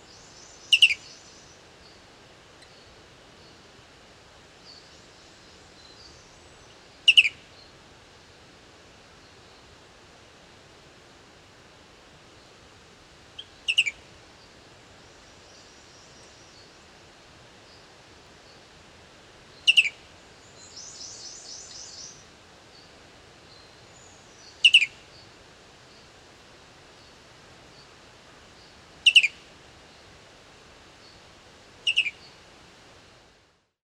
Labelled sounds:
Black-and-yellow Grosbeak (Mycerobas icterioides)
- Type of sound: call